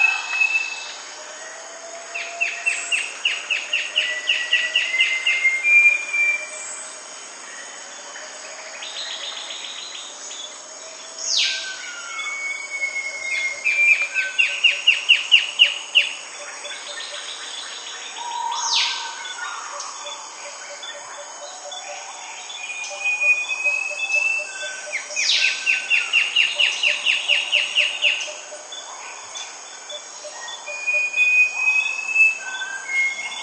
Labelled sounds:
Rufous-crowned Babbler (Malacopteron magnum)
- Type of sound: song